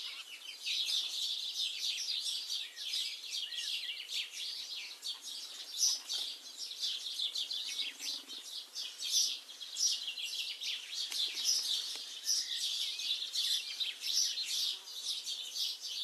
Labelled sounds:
House Sparrow (Passer domesticus)